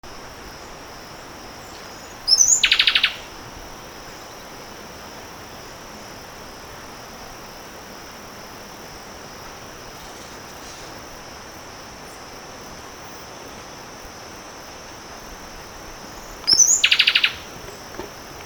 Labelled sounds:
Bay Wren (Cantorchilus nigricapillus)
- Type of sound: Alarm call
- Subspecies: schottii
- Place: Colombia
- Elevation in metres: 1200
- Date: 2011-10-07 10:30